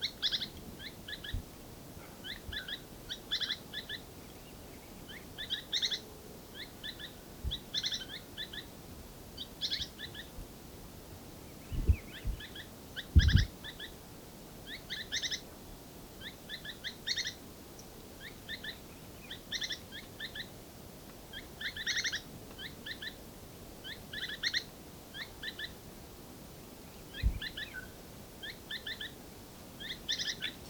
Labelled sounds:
Spix's Spinetail (Synallaxis spixi)